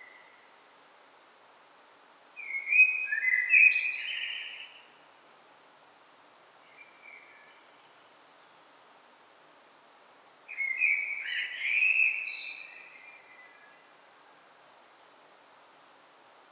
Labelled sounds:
Common Blackbird (Turdus merula)
- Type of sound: song